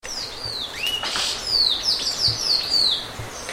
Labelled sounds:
Azure-shouldered Tanager (Thraupis cyanoptera)
- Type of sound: song
- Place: Reserva Biológica do Aguaí, Nova Veneza, Santa Catarina, Brazil
- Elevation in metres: 320
- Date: 2013-11-15 09:00